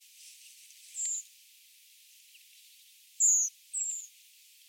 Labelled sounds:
Redwing (Turdus iliacus)
- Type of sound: flight call
- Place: Parnassia, Netherlands
- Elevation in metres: 10
- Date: 2016-10-31 10:00